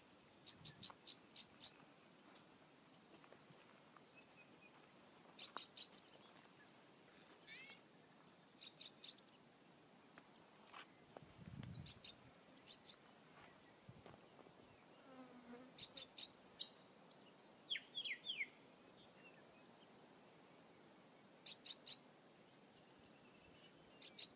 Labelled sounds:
Slaty-backed Thornbill (Acanthiza robustirostris)
- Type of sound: alarm call